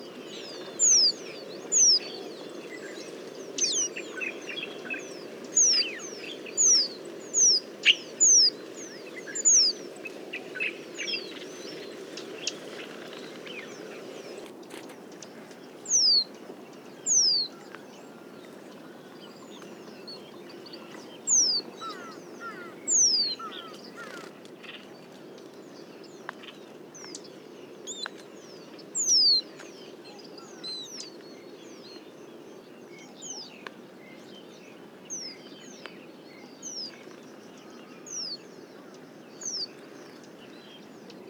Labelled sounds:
Chinese Penduline Tit (Remiz consobrinus)
- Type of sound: call
- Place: Mai Po Nature Reserve, New Territories, Hong Kong, China
- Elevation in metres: 10
- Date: 2021-01-22 07:30
- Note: Perched in reeds